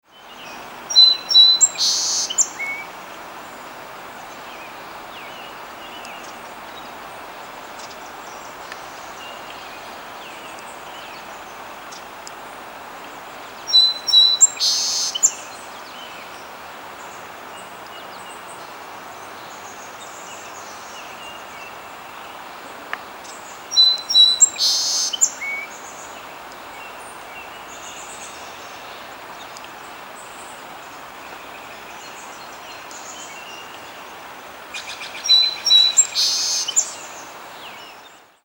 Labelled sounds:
Song Sparrow (Melospiza melodia)
- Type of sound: song
- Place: Henry Cowell Redwoods State Park, Santa Cruz County, California, United States